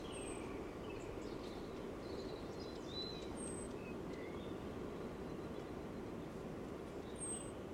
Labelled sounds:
Long-tailed Tit (Aegithalos caudatus)
- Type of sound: call
- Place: Vallée du Lude (near Carolles), Manche, Normandie, France
- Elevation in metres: 40
- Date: 2021-04-15 12:00